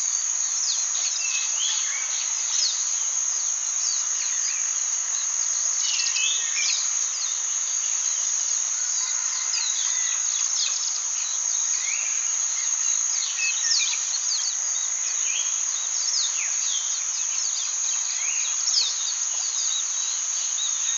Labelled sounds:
Western Meadowlark (Sturnella neglecta)